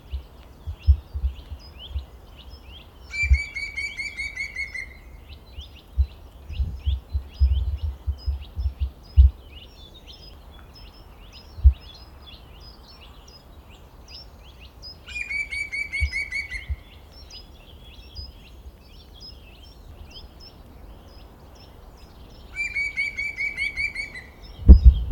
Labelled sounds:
Iberian Green Woodpecker (Picus sharpei)
- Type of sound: call
- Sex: male
- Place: El Bosque De La Herrería (near San Lorenzo de El Escorial), Madrid, Comunidad de Madrid, Spain
- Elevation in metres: 950
- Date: 2023-04-15 09:00